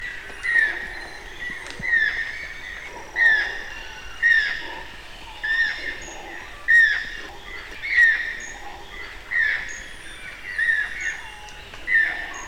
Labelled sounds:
Channel-billed Toucan (Ramphastos vitellinus)
- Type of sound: song
- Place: Lower Rio Caura area, Bolivar, Venezuela
- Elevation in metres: 50
- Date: 1997-03-27 06:30
- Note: ID certainty 100%. (Archiv. tape 55 side B track 21 seq. A)